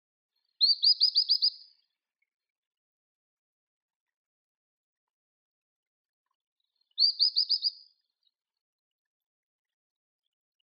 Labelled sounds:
White-lored Tyrannulet (Ornithion inerme)
- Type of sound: song
- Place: Mata da Ozara, São Sebastião do Tocantins, Tocantins, Brazil
- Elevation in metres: 110
- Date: 2014-06-28 08:00